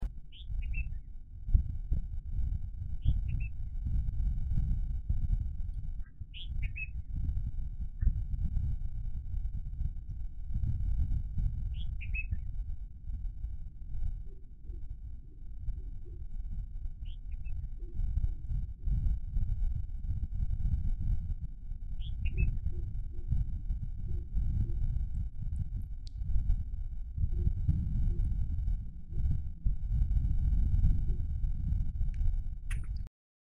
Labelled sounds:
Himalayan Bulbul (Pycnonotus leucogenys)
- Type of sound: call
- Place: Sarahan, Shimla, Himachal Pradesh, India
- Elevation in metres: 2200
- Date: 2012-12-31 11:00